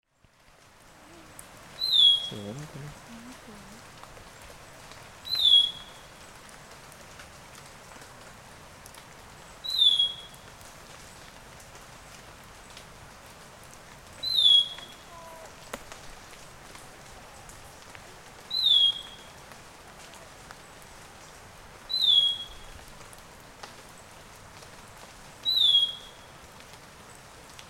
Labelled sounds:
Malayan Black-capped Babbler (Pellorneum nigrocapitatum)
- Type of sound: song
- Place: Khao Nor Chu Chi, Krabi, Thailand
- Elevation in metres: 70
- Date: 2011-03-26 12:09